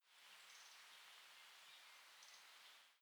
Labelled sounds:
Red-breasted Flycatcher (Ficedula parva)
- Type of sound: call
- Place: Hel, Powiat pucki, Pomorskie, Poland
- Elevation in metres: 10
- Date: 2021-05-23 09:53
- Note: High Pass Filter 2000 Hz, 12dB